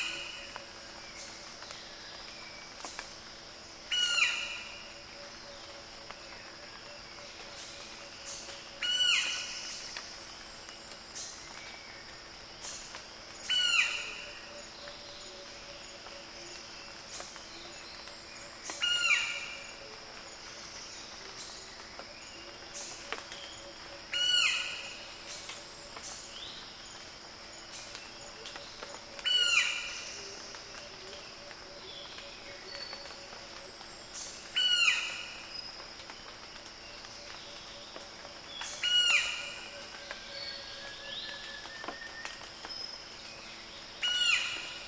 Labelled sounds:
White-bellied Woodpecker (Dryocopus javensis)
- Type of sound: call